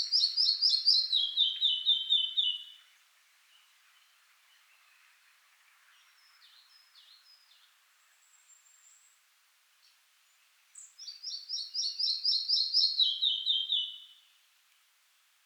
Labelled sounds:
Red-breasted Flycatcher (Ficedula parva)
- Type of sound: song